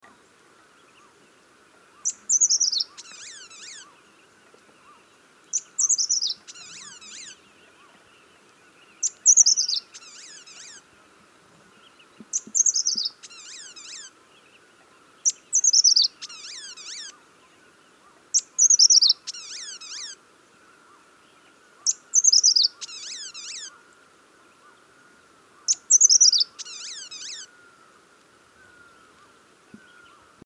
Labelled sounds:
Grey-sided Bush Warbler (Cettia brunnifrons)
- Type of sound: song
- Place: Lama Camp, near Eaglenest WLS, Arunachal Pradesh, India
- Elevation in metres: 2400
- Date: 2019-04-22 15:30